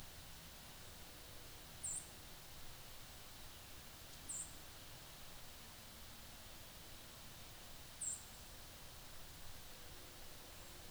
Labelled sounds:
White-throated Sparrow (Zonotrichia albicollis)
- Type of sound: flight call
- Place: Upper Moreland Township (near Bryn Athyn), Montgomery County, Pennsylvania, United States
- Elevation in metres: 80
- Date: 2023-02-23 06:41